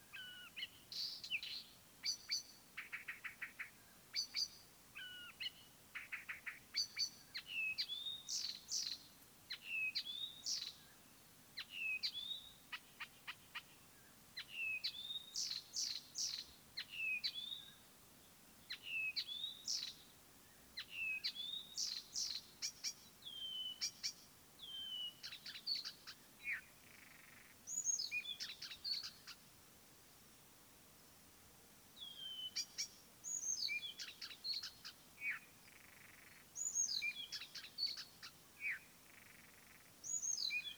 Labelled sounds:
Blyth's Reed Warbler (Acrocephalus dumetorum)
- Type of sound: song